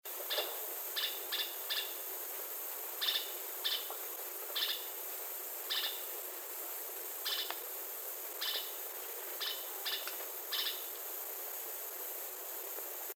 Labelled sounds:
Chestnut-backed Antbird (Poliocrania exsul)
- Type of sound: call
- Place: 17km NW Pedro Vicente Maldonado, Pichincha, Ecuador
- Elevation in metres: 370
- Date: 1997-07-12 15:20
- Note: Natural alarm calls from bird about <3m up at edge of gap. Seen by Kalan Ickes